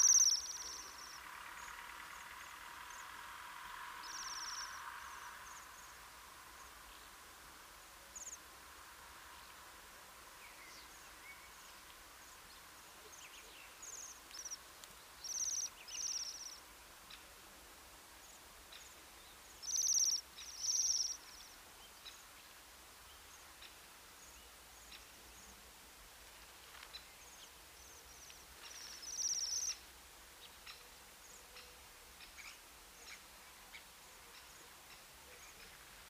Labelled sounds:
Bohemian Waxwing (Bombycilla garrulus)
- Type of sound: call